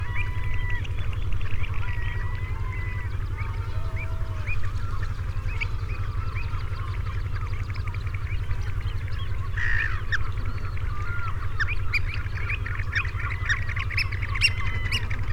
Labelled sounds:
Pied Avocet (Recurvirostra avosetta)
- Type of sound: alarm call, call, flight call
- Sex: female, male
- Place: Suffolk Coastal District, Suffolk, England, United Kingdom
- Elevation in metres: 0
- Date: 2009-06-16 06:16
- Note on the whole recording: Avocet soundscape ... RSPB Havergate Island ... not filtered ... parabolic ... sounds from a small nesting colony ... much background noise